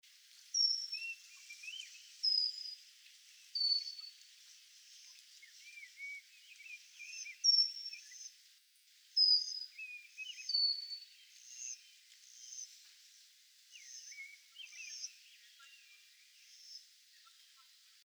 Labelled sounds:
Pygmy Cupwing (Pnoepyga pusilla)
- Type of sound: call
- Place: Hubei Province Shen Nongjia NR, China
- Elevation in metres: 2000
- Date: 2021-05-13 19:15